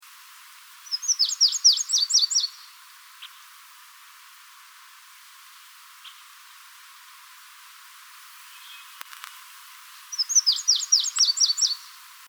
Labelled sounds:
Indigo Bunting (Passerina cyanea)
- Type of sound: song
- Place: Walnut Creek, California, USA, United States
- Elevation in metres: 183
- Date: 2012-05-22